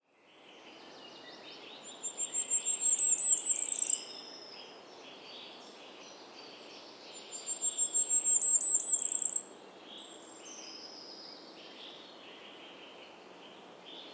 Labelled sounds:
Common Firecrest (Regulus ignicapilla)
- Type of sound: song
- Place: Gmina Choczewo (near Kopalino), Wejherowo County, Pomeranian Voivodeship, Poland
- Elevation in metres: 40
- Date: 2024-05-04 10:55